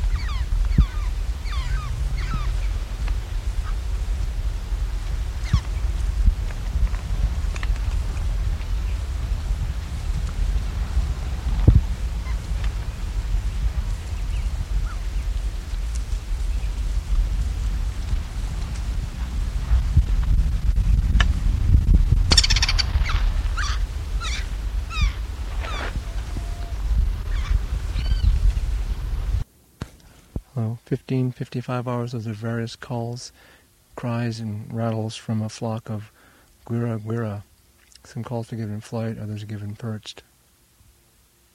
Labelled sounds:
Guira Cuckoo (Guira guira)
- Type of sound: song